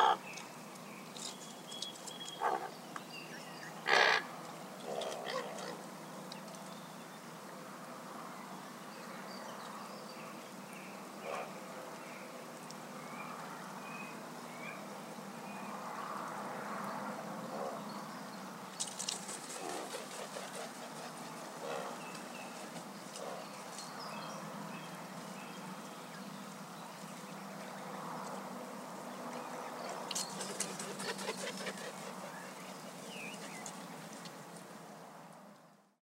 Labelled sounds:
Northern Raven (Corvus corax)
- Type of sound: call